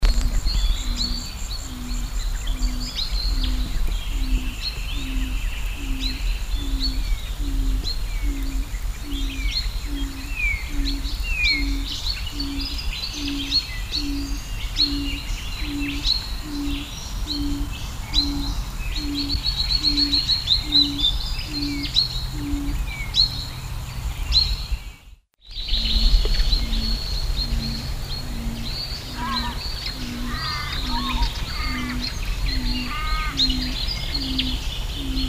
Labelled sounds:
Painted Buttonquail (Turnix varius)
- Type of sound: song
- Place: Gulpa Island State Forest, NSW, Australia
- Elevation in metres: 100
- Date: 1993-11-19
- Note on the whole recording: Unfiltered but amplified because of low frequency of the buttonquail's song